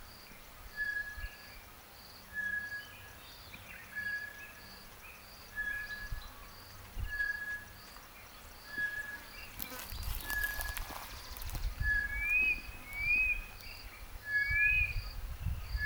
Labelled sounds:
Southern Boubou (Laniarius ferrugineus)
- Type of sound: call